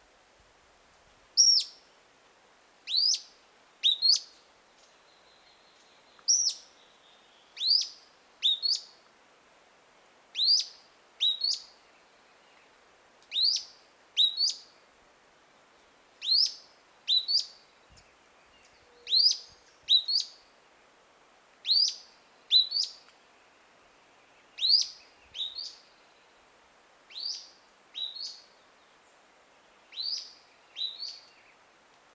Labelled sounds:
Grey-bellied Spinetail (Synallaxis cinerascens)